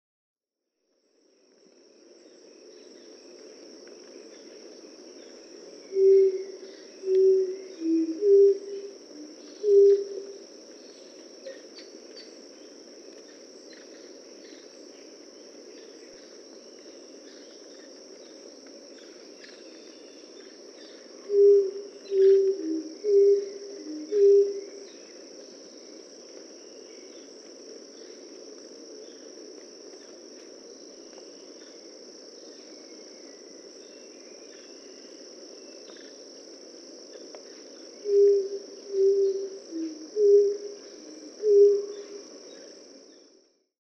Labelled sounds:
Green-billed Coucal (Centropus chlororhynchos)
- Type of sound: song
- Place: Kudawa area, Sri Lanka
- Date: 2016-03-31 6:00